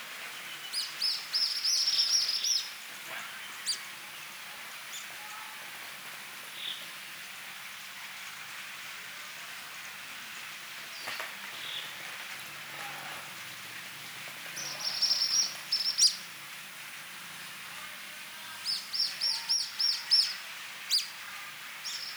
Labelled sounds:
Asian Palm Swift (Cypsiurus balasiensis)
- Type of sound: call